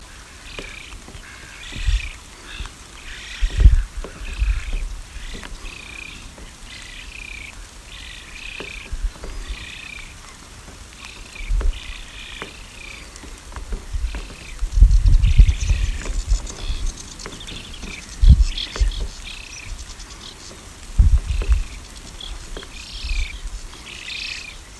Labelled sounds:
Eurasian Spoonbill (Platalea leucorodia)
- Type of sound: begging call
- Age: juvenile
- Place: Holme Bird observatory, Kings Lynn, Norfolk United Kingdom., United Kingdom
- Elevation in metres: 0
- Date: 2020-06-10 11:00